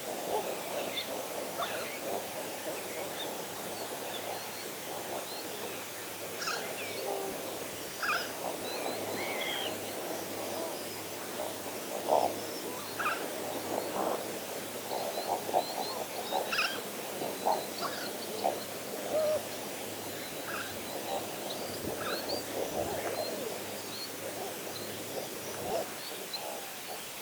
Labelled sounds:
Lesser Flamingo (Phoeniconaias minor)
- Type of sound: call